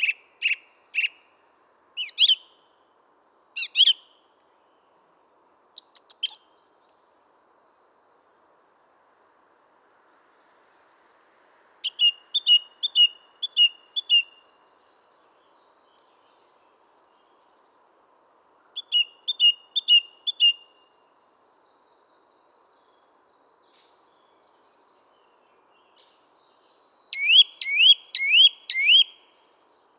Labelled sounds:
Song Thrush (Turdus philomelos)
- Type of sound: song